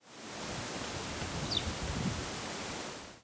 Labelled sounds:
Eurasian Skylark (Alauda arvensis)
- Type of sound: nocturnal flight call
- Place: Hoya de Huesca/Plana de Uesca (near Agüero), Huesca, Aragón, Spain
- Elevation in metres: 650
- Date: 2021-02-16 00:30
- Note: High-pass 500hz Noise-reduction -5db Normalized -12db Sound trapped